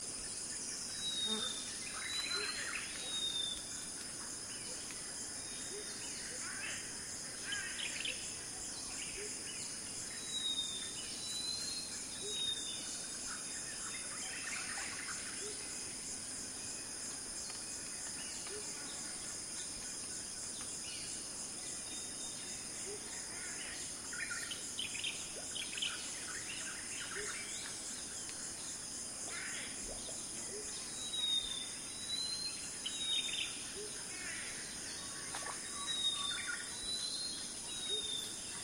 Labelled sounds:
Grey-headed Nigrita (Nigrita canicapillus)
- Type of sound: song
- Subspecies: emiliae
- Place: Parc National du Banco, Ivory Coast
- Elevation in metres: 30
- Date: 2016-11-19 10:00